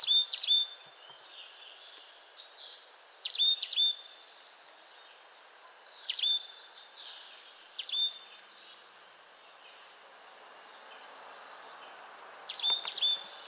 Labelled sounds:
Mexican Chickadee (Poecile sclateri)
- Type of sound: song
- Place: Oax, Mex, arroyo Guacamayas, Mexico
- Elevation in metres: 2700
- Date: 2021-06-22 10:00